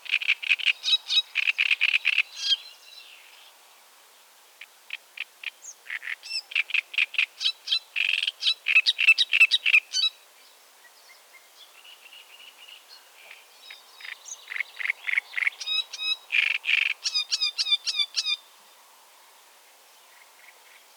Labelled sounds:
Great Reed Warbler (Acrocephalus arundinaceus)
- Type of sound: song